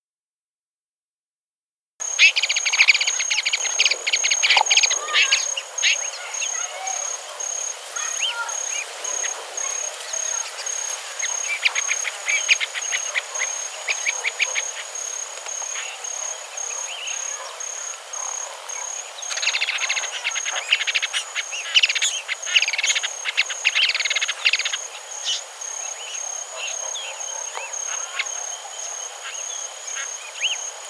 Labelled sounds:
Sharp-tailed Grass Tyrant (Culicivora caudacuta)
- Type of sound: song
- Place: Brasília, Distrito Federal, Brazil
- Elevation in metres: 1100
- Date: 2016-12-16 18:21